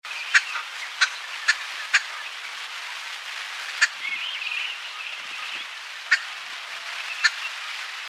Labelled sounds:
Green Wood Hoopoe (Phoeniculus purpureus)
- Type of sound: call
- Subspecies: purpureus
- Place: Bathurst, South Africa
- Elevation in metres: 200
- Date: 2010-08-27 7:23